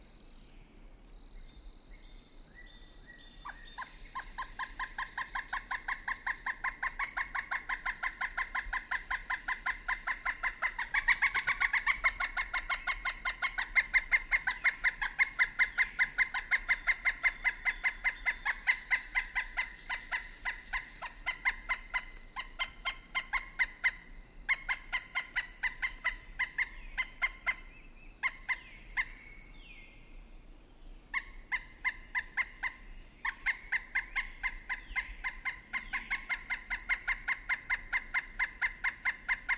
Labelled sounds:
Pileated Woodpecker (Dryocopus pileatus)
- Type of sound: Long, laughing call
- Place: Sewanee, Franklin County, Tennessee, United States
- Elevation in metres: 580
- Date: 2007-04-24 18:03